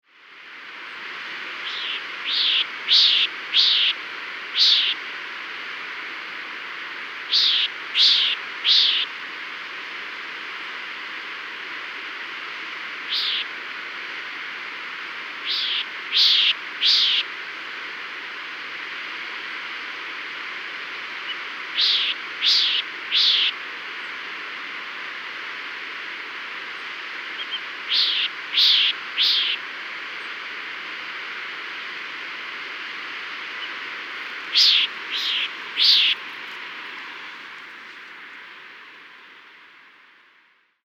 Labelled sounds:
Corsican Nuthatch (Sitta whiteheadi)
- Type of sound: alarm call
- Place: Georges de la Restonica, Corsica, France
- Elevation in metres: 850
- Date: 2018-04-06 13:44